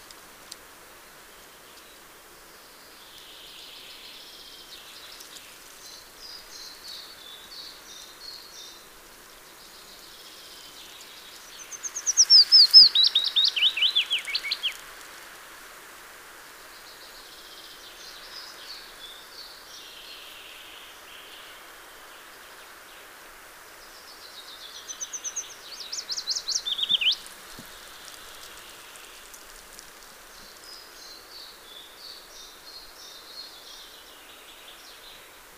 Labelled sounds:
Willow Warbler (Phylloscopus trochilus)
- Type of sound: song